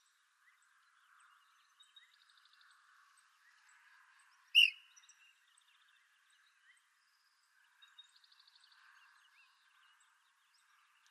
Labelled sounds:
Ash-throated Flycatcher (Myiarchus cinerascens)
- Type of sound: call